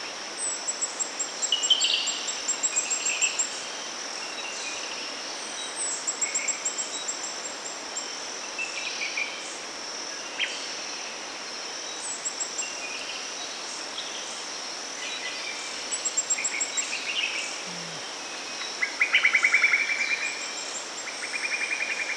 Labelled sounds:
Snowy-browed Flycatcher (Ficedula hyperythra)
- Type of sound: song
- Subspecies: clarae
- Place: Mutis (midway between Nenas and Fatumnasi), North Timor Tengah, East Nusa Tenggara, Indonesia
- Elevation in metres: 1800
- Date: 2010-01-05 10:00
- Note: Rapid High pitched song